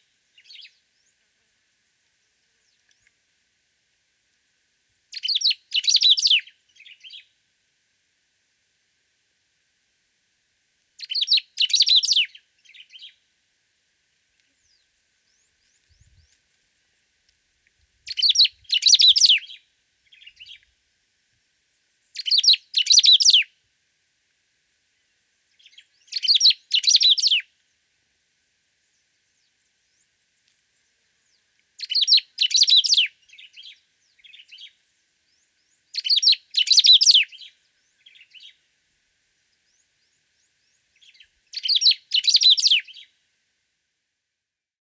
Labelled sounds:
Black-throated Saltator (Saltatricula atricollis)
- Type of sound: song